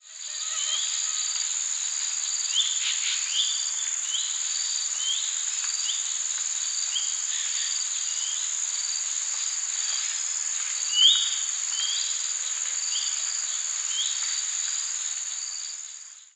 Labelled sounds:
Crow-billed Drongo (Dicrurus annectens)
- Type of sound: call, subsong
- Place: Kuala Selangor Nature Park (near Kuala Selangor), Selangor, Malaysia
- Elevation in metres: 10
- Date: 2019-12-22 18:00